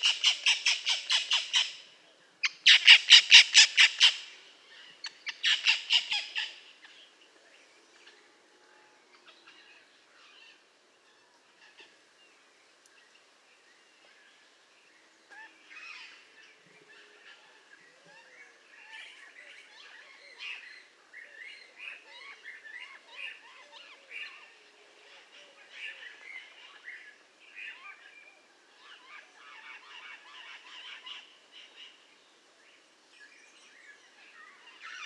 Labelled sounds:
White-fronted Amazon (Amazona albifrons)
- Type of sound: call